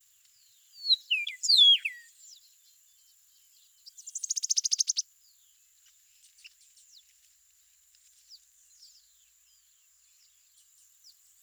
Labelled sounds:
Eastern Meadowlark (Sturnella magna)
- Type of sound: song
- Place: La Odisea, Carmen, Campeche, Mexico
- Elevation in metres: 10
- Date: 2023-08-20 08:19